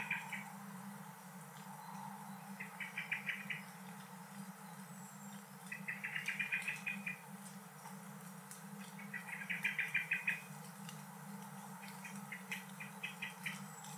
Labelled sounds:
Common Blackbird (Turdus merula)
- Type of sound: call